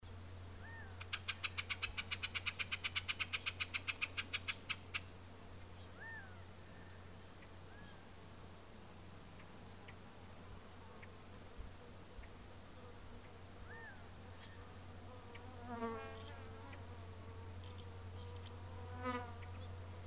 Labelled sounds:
Cactus Wren (Campylorhynchus brunneicapillus)
- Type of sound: calls, songs
- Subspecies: anthonyi
- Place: Canon Guadalupe, Sierra Juarez, Baja California, Mexico
- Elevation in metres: 300
- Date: 2008-05-09
- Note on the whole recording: chip series like a rattle, faint songs in background with a rattle; For the separation of anthonyi from couesi, see Rea, Amadeo. 1983. Once a River. Univ. of Arizona Press at p. 206 (a division that fits with a major biogeographic divide), and for Cactus Wren subspecies in the southwest in general, see Rea and Weaver 1990. The Taxonomy, Distribution, and Status of Coastal California Cactus Wrens. Western Birds 21(3): 81-126. These are used by, for instance, Unitt, Phillip. 2004. San Diego Bird Atlas at p. 413, and that Allan Phillips came to accept anthonyi (Monson and Phillips 1981. Annotated Checklist of the Birds of Arizona, 2nd ed. Univ. of Arizona Press at p. 128)